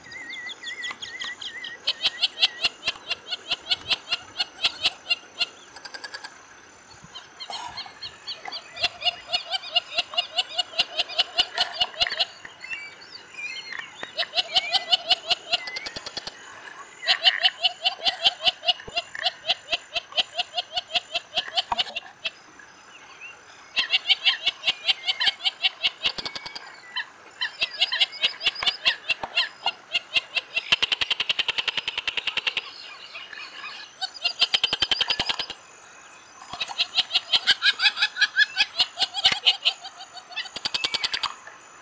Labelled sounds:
Wattled Jacana (Jacana jacana)
- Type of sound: song
- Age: adult
- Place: Piscicultura - Goiânia, Goiânia, Goiás, Brazil
- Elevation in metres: 700
- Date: 2019-11-05 17:07